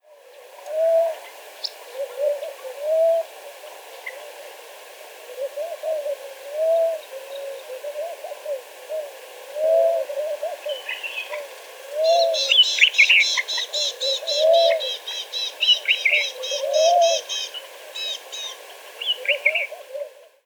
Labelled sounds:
Namaqua Dove (Oena capensis)
- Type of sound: call
- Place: Klerksdorp, Southern DC, North West, South Africa
- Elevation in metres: 1300
- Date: 2019-06-09 16:30